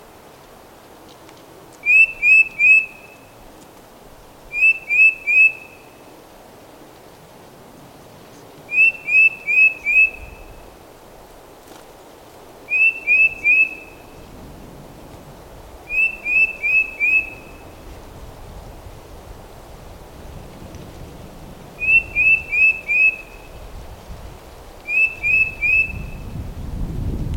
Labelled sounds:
Tufted Titmouse (Baeolophus bicolor)
- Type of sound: song
- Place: Talladega National Forest, United States
- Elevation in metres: 400
- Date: 2016-02-28 12:00